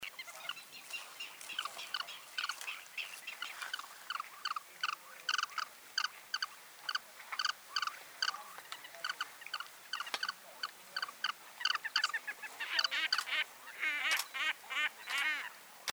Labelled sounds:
Andean Goose (Chloephaga melanoptera)
- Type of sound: call
- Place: SW shore Lago Junin, Junin dept., Peru
- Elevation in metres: 4100
- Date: 2012-06-14 14:30
- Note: Vocalizations in response to our approach from a pair of birds foraging in wet vegetation along lake shore. I belive it was mostly the male (larger bird) vocalizing. Photo: